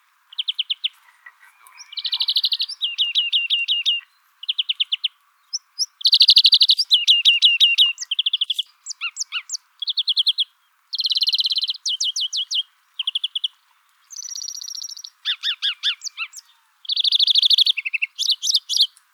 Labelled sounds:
European Greenfinch (Chloris chloris)
- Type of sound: song
- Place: Grosseto, Provincia di Grosseto, Toscana, Italy
- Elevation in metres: 0
- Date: 2015-04-18 10:00